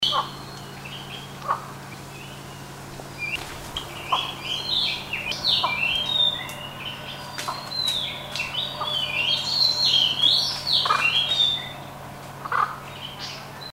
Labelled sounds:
Javan Pond Heron (Ardeola speciosa)
- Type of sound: call
- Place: King Project, Phetchaburi, Thailand
- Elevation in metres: 2
- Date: 2012-01-23
- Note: Several birds flushing into the mangroves